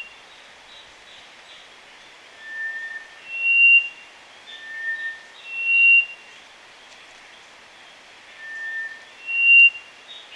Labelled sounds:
Chestnut-breasted Wren (Cyphorhinus thoracicus)
- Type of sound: song